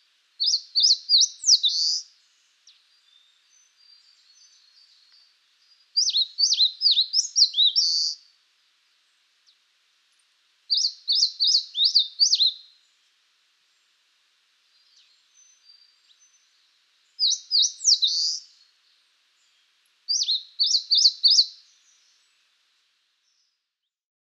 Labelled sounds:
Eastern Crowned Warbler (Phylloscopus coronatus)
- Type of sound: song